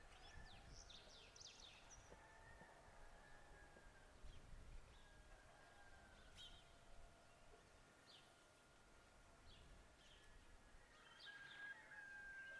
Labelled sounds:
House Bunting (Emberiza sahari)
- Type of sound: song
- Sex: male
- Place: Djerba (near سدويكش), Djerba - Ajim, Médenine, Tunisia
- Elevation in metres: 40
- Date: 2019-08-22 10:00